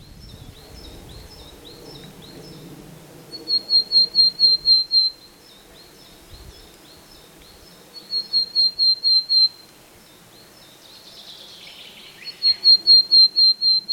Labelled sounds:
Willow Tit (Poecile montanus)
- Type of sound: song
- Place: Obretanovo, pod Uršljo goro, Ravne na Koroškem, Slovenia
- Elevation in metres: 1000
- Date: 2022-03-29 13:00